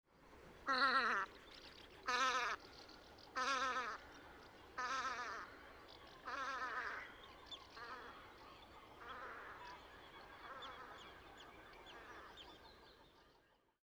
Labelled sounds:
Velvet Scoter (Melanitta fusca)
- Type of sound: call
- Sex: female
- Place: Stora Karlsö, Gotland, Sweden
- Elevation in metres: 30
- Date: 2018-07-07 05:31